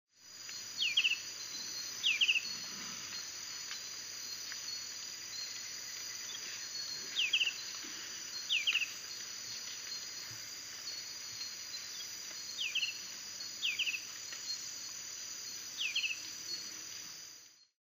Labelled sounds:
Slender-footed Tyrannulet (Zimmerius gracilipes)